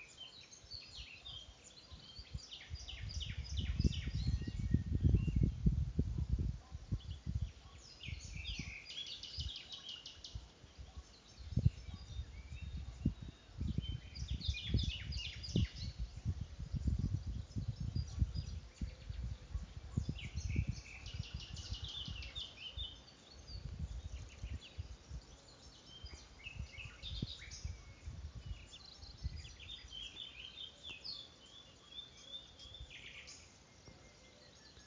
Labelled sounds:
Common Nightingale (Luscinia megarhynchos)